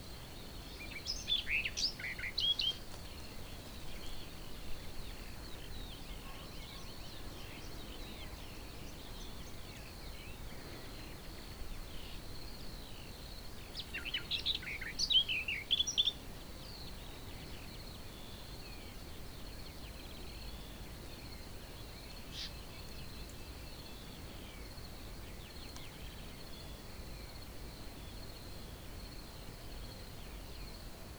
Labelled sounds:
Barred Warbler (Curruca nisoria)
- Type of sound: song
- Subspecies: nisoria
- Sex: male
- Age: adult
- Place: Rád, Vác District, Pest County, Hungary
- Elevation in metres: 130
- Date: 2014-05-03 06:00
- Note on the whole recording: A single "click" noise has been cut out at 29 sec. No exact coordinates